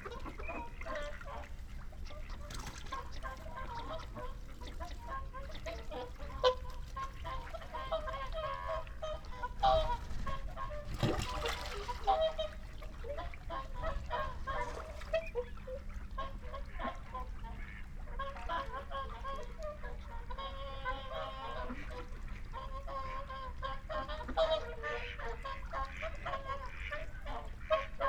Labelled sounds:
Whooper Swan (Cygnus cygnus)